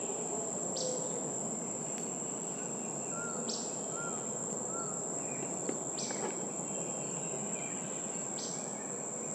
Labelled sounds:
Black-tailed Myiobius (Myiobius atricaudus)
- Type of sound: call
- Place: Ancón (near Panama City), Panamá, Panamá, Panama
- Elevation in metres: 30
- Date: 2021-04-05 07:30